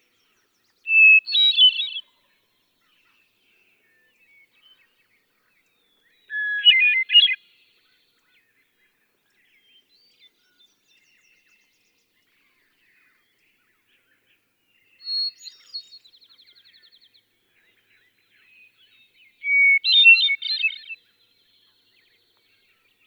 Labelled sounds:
Hermit Thrush (Catharus guttatus)
- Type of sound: song